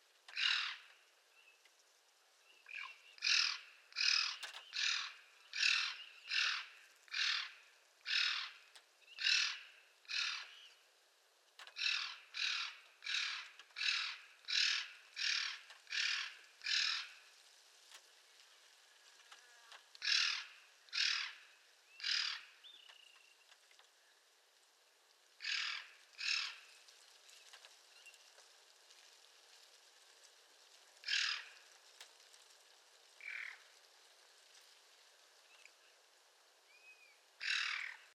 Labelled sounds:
Black-throated Magpie-Jay (Calocitta colliei)
- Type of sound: call